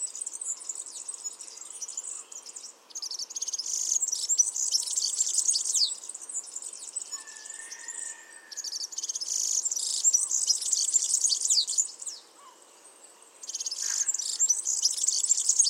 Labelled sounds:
European Serin (Serinus serinus)
- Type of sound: song